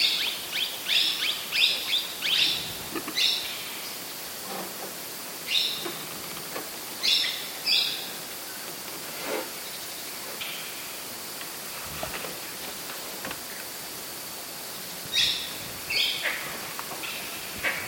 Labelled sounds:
Plum-headed Parakeet (Psittacula cyanocephala)
- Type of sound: call